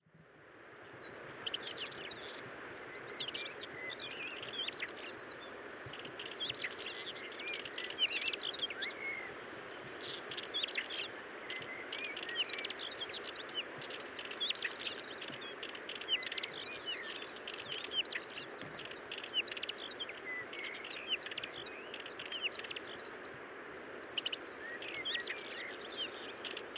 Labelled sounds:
Northern Wheatear (Oenanthe oenanthe)
- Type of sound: imitation, song
- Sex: male
- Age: adult
- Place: Cowmahon, Waterford, County Waterford, Ireland
- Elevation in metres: 380
- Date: 2022-04-03 08:30
- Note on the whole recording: Bird possibly displaying mimicry of camera shutter sounds, though this could also just be part of its repertoire; this particular bird sang for an extended period with just this song type, other adjacent males were vocalising in a very typical manner, as could this bird have been doing subsequently - with 10+males in the area it wasn't possible to keep track of all individuals